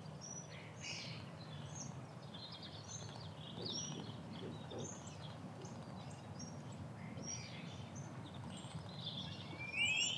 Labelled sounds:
Common Starling (Sturnus vulgaris)